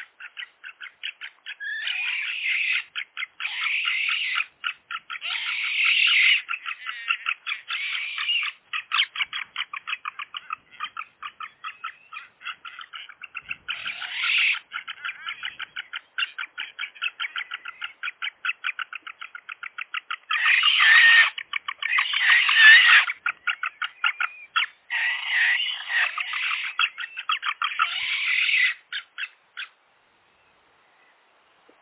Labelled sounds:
Magnificent Frigatebird (Fregata magnificens)